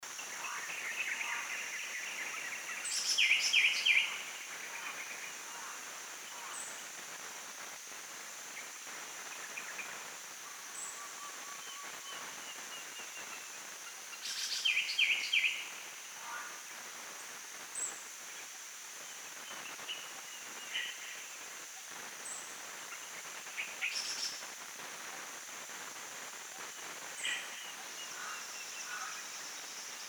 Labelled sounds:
Yellow-vented Bulbul (Pycnonotus goiavier)
- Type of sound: call
- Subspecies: samarensis
- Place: Maragusan (San Mariano) (near Maragusan), Compostela Valley, Davao Region, Philippines
- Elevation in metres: 800
- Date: 2020-02-13 12:59